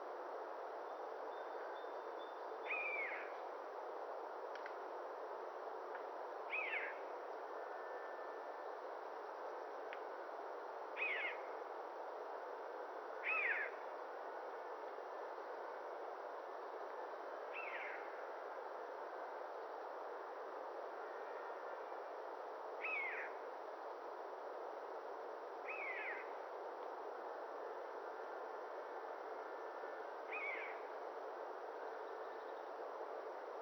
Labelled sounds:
Eurasian Jay (Garrulus glandarius)
- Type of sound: call